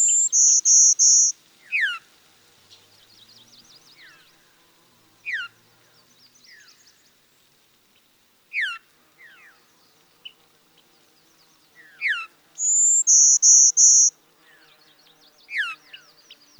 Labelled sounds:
Golden-winged Warbler (Vermivora chrysoptera)
- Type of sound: song